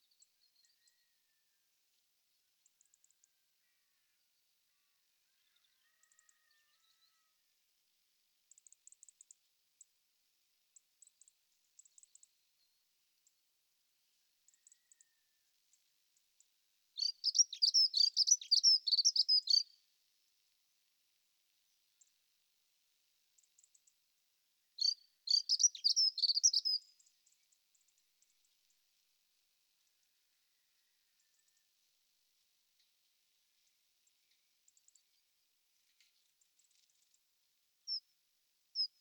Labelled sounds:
Dunnock (Prunella modularis)
- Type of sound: song